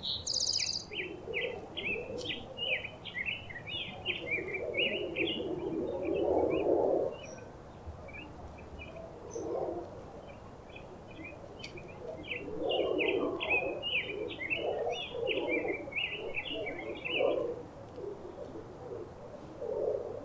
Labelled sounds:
Black-headed Grosbeak (Pheucticus melanocephalus)
- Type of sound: song